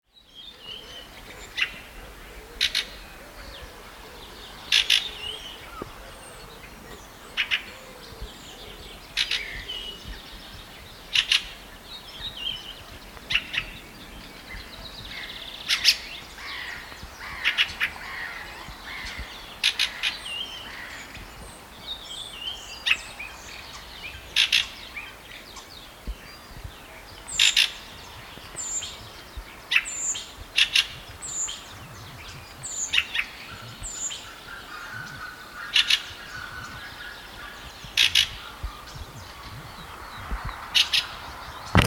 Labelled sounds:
Fieldfare (Turdus pilaris)
- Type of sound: call
- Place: Haeska, Matsalu National Park, Estonia
- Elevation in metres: 10
- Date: 2016-04-15 19:23